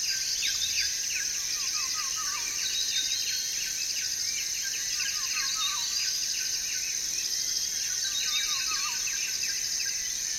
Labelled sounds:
Dark-throated Oriole (Oriolus xanthonotus)
- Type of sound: song